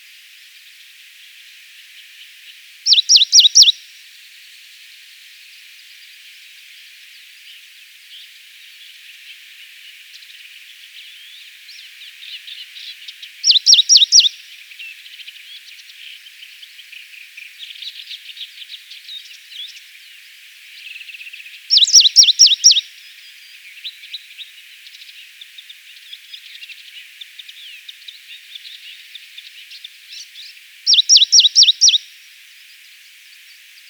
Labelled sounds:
Dusky Warbler (Phylloscopus fuscatus)
- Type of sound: song